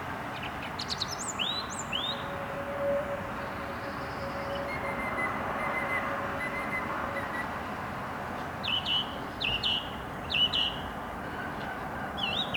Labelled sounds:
Song Thrush (Turdus philomelos)
- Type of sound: song